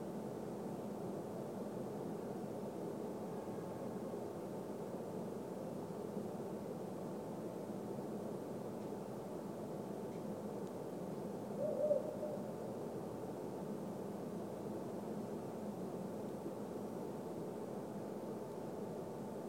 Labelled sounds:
Himalayan Owl (Strix nivicolum)
- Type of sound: song